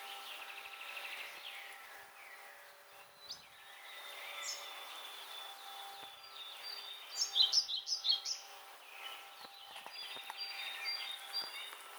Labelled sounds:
European Pied Flycatcher (Ficedula hypoleuca)